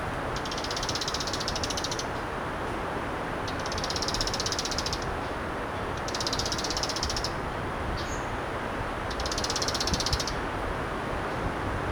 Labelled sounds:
Seychelles Fody (Foudia sechellarum)
- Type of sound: alarm call, call
- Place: Cousin Island Special Reserve, Seychelles
- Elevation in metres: 20
- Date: 2022-02-22 13:30
- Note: alarm call? Olympus LS-12